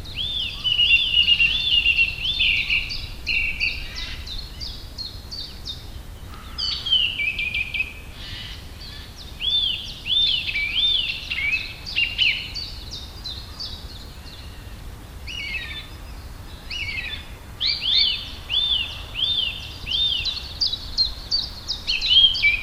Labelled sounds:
Song Thrush (Turdus philomelos)
- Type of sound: song